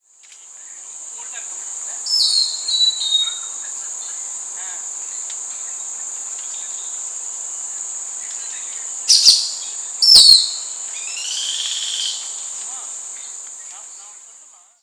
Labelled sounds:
Blue-rumped Parrot (Psittinus cyanurus)
- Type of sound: flight call, song
- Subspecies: cyanurus
- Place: Dairy Farm Nature Park, Singapore
- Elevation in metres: 50
- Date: 2019-06-08 16:30